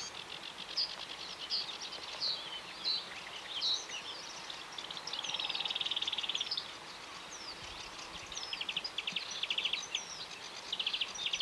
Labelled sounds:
Marsh Warbler (Acrocephalus palustris)
- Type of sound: song